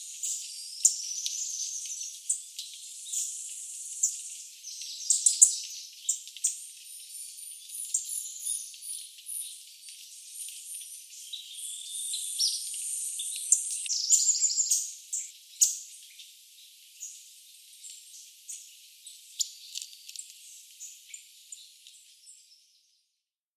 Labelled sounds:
Three-striped Warbler (Basileuterus tristriatus)
- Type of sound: call
- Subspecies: daedalus
- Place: Mindo, Pichincha, Ecuador
- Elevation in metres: 1200
- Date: 2015-02-02 09:30